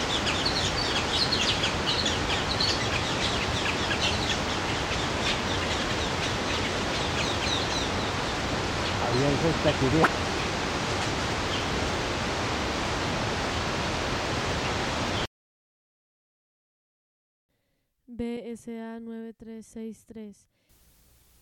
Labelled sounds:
Colombian Mountain Grackle (Macroagelaius subalaris)